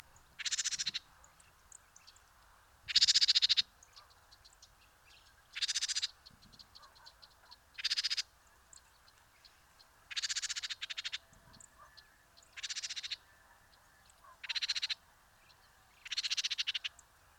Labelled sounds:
House Wren (Troglodytes aedon)
- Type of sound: call
- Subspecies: aedon
- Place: San Pablo Etla, San Pablo Etla, Oaxaca, Mexico
- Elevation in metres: 1700
- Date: 2020-12-12 09:30